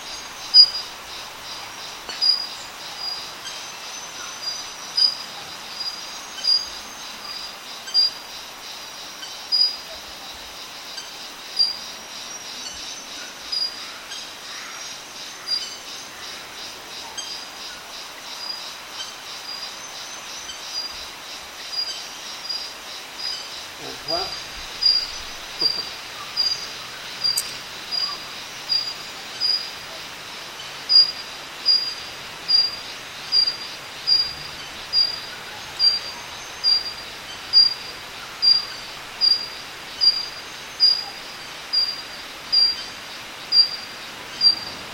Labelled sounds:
Slaty-backed Forktail (Enicurus schistaceus)
- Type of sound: call